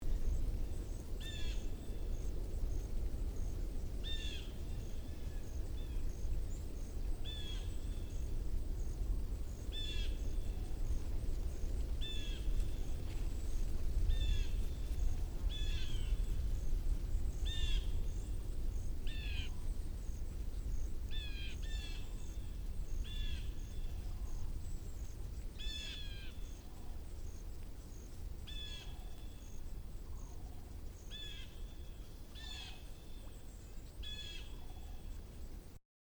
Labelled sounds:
Blue Jay (Cyanocitta cristata)
- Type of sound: call
- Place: Seney National Wildlife Refuge (near Germfask), Schoolcraft County, Michigan, United States
- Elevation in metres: 220
- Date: 2018-08-14 13:00
- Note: Is this a Blue Jay? Thanks